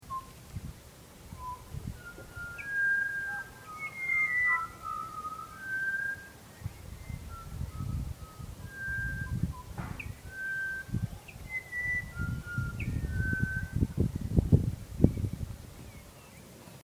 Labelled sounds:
Pied Butcherbird (Cracticus nigrogularis)
- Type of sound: Song
- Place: Australia Trentham Cliffs, Australia
- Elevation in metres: 50
- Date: 2012-01-20 17:28